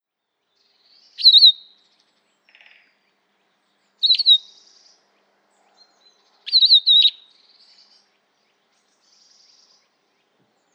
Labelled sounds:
Pine Grosbeak (Pinicola enucleator)
- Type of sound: call
- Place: Baggböle, Umeå, Västerbottens län, Sweden
- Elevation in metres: 10
- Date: 2022-01-24 09:00